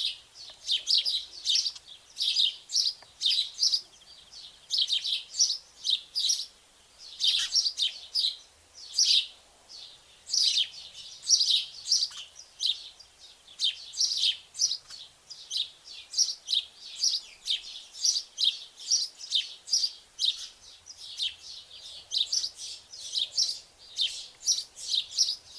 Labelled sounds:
House Sparrow (Passer domesticus)